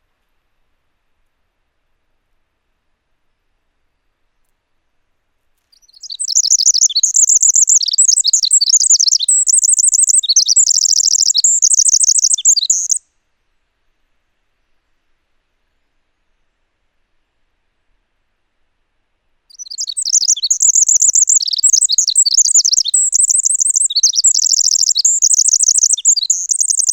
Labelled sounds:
Pacific Wren (Troglodytes pacificus)
- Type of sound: song